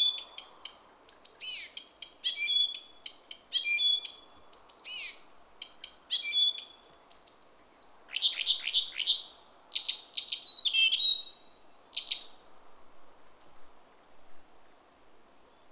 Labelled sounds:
Blyth's Reed Warbler (Acrocephalus dumetorum)